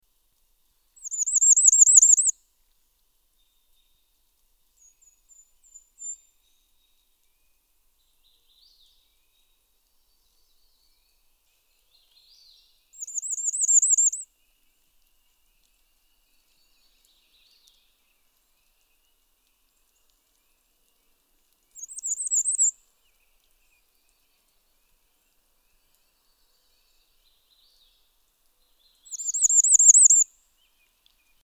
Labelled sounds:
Bay-breasted Warbler (Setophaga castanea)
- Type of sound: song
- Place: Beardsley Brook Road, Aroostook Co., Maine, United States
- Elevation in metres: 230
- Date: 2011-05-29 19:10
- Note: natural vocalization; a second, mroe complex song type from the same individual as XC78899